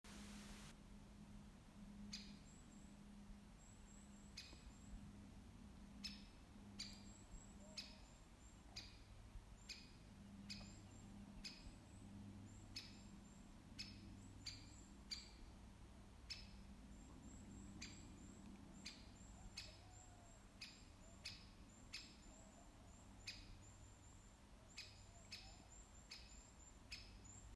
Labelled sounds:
Great Spotted Woodpecker (Dendrocopos major)
- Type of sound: call
- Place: Uppsala, Uppsala län, Sweden
- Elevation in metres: 20
- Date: 2019-09-26 16:00